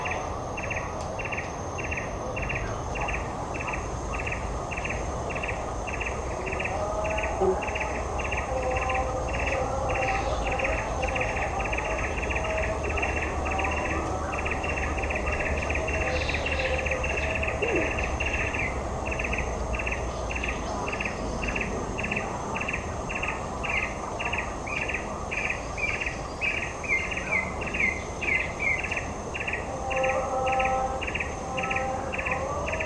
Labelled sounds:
Yellow-eared Barbet (Psilopogon australis)
- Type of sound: call
- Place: Gerokgak, Kabupaten Buleleng, Bali, Indonesia
- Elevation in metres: 50
- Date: 2015-06-02 11:00
- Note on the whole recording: Formerly Blue-eared Barbet but now split